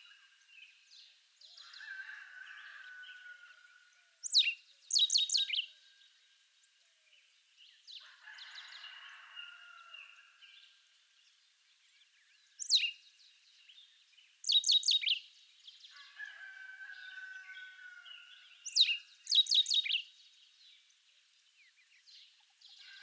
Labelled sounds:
Rusty Sparrow (Aimophila rufescens)
- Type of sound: song